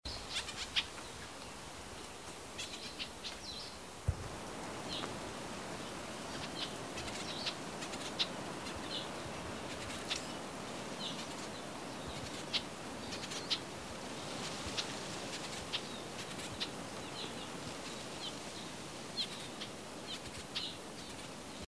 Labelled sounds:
Kauai Elepaio (Chasiempis sclateri)
- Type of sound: call
- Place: Alaka'i Swamp trail, Kaua'i, Hawaii, United States
- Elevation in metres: 1230
- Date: 2007-03-21 10:15
- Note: Natural calls in forest understory from foraging family group